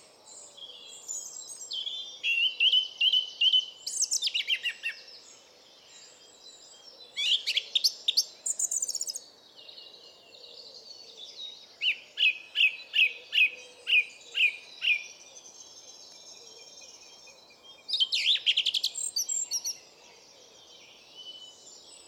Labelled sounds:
Song Thrush (Turdus philomelos)
- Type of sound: song